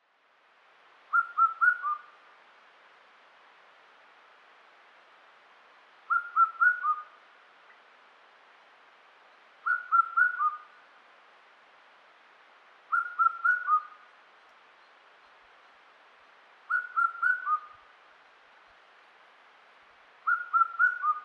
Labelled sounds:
Indian Cuckoo (Cuculus micropterus)
- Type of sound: song
- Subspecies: micropterus
- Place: Nam Kat Yorla Pa (waterfall road), Oudomxay, Laos
- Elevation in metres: 850
- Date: 2024-03-31 18:00
- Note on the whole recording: Same as XC893273. Presumed female briefly calling, distant, at 00:50 (not seen)